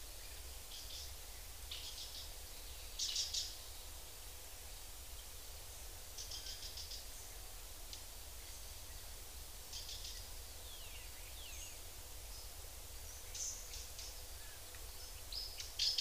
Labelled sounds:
Sardinian Warbler (Curruca melanocephala)
- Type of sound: call